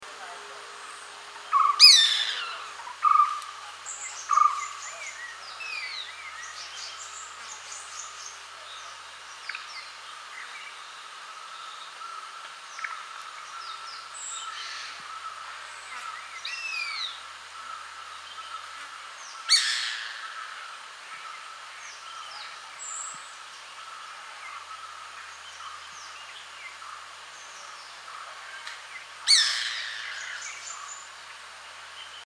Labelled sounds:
Indian Pitta (Pitta brachyura)
- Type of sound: alarm call
- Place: Periyar River, W of Hornbill Camp, Ernakulam, Kerala, India
- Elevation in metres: 50
- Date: 2016-02-02 15:27